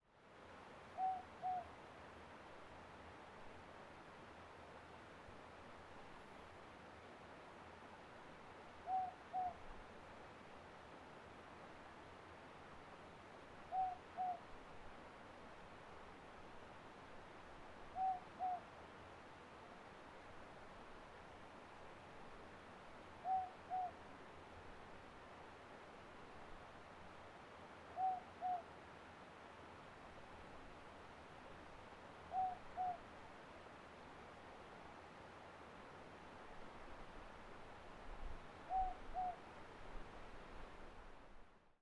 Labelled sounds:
Morepork (Ninox novaeseelandiae)
- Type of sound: call
- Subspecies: novaeseelandiae
- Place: North West Bay, Marlborough District, Marlborough, New Zealand
- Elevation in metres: 40
- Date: 2021-08-31 04:30